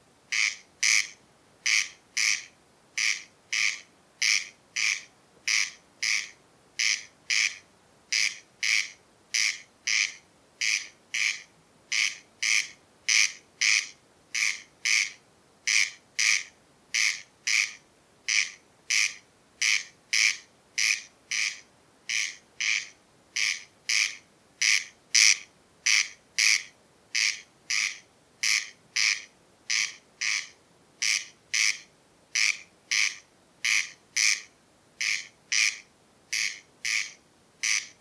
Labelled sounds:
Corn Crake (Crex crex)
- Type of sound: song